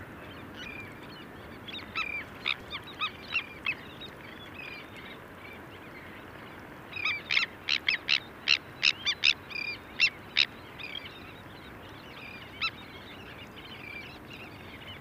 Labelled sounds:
Elegant Tern (Thalasseus elegans)
- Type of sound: flight call